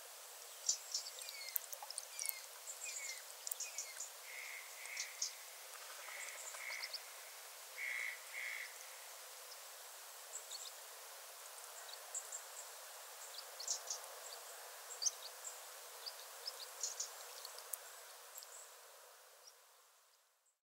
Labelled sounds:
Spotted Nutcracker (Nucifraga caryocatactes)
- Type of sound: call